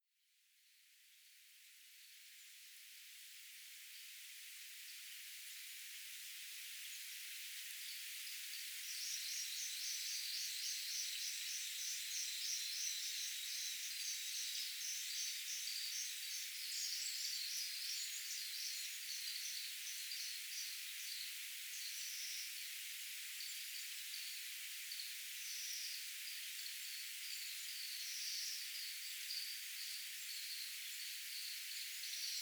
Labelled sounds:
Thorn-tailed Rayadito (Aphrastura spinicauda)
- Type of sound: call
- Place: Reserva Nacional Altos de Lircay, VII Región, Chile
- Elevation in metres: 1200
- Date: 2019-08-19 11:30
- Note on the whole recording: Apparently, the Thorn-tailed rayadito sang these calls as a territory call against White-throated treerunner passing in their area. This sound was recorded using mid side microphone. Birds identified by field experience